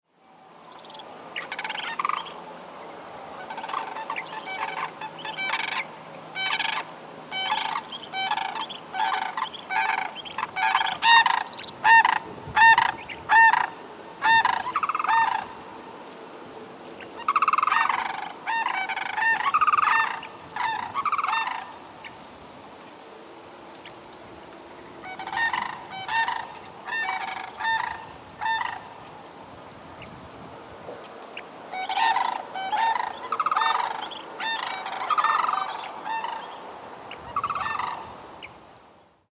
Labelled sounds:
Sandhill Crane (Antigone canadensis)
- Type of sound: call
- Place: Brentwood, Contra Costa County, California, United States
- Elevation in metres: 0
- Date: 2019-12-28 10:30
- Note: Group of 13 cranes, a few interacting by jumping about and calling. Open, grassy field near trees. Sunny and about 45+ degrees. Edited in Audacity, High pass filter and normalized